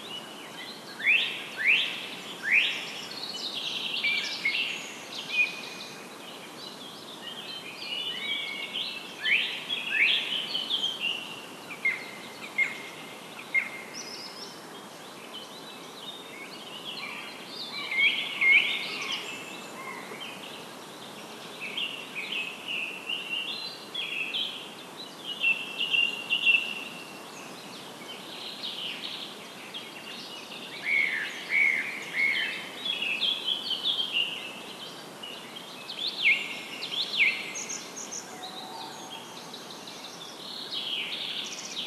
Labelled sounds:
Song Thrush (Turdus philomelos)
- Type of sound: song